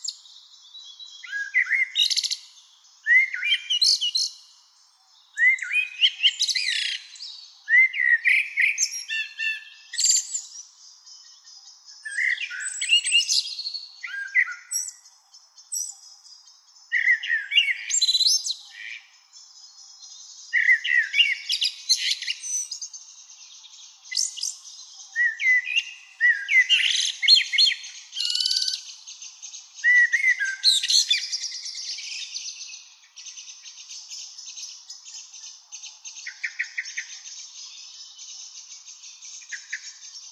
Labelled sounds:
Common Blackbird (Turdus merula)